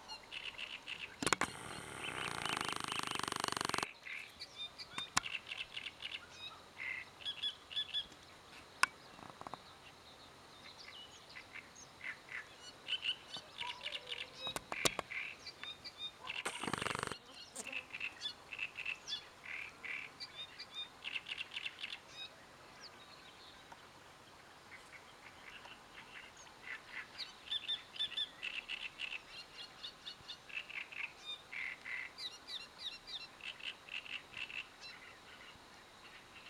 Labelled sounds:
Great Reed Warbler (Acrocephalus arundinaceus)
- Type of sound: song